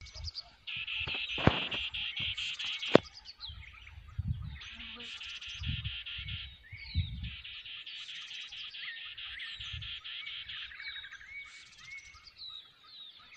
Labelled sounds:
Acacia Tit (Melaniparus thruppi)
- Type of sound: call
- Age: adult
- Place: Kudu Hills, Mererani, Simanjiro, Manyara Region, Tanzania
- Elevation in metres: 950
- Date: 2022-10-05 9:23
- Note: reacting to a playback of pearl spotted owlet